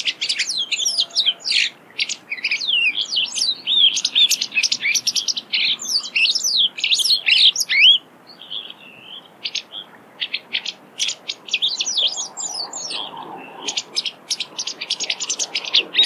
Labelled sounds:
White Wagtail (Motacilla alba)
- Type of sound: song